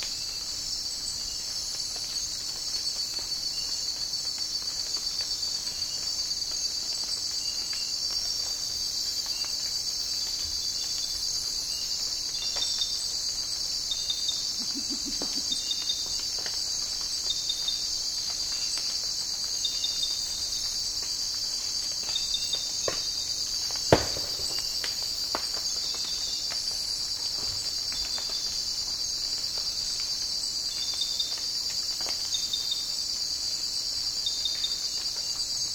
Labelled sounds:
Spectacled Owl (Pulsatrix perspicillata)